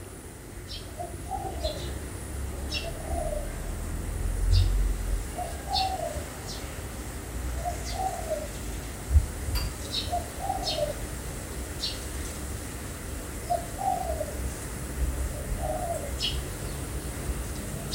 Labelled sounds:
Spotted Dove (Spilopelia chinensis)
- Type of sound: song
- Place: Stapok area of Batu Kawa, Bahagian Kuching, Sarawak, Malaysia
- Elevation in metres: 20
- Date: 2018-11-22 14:37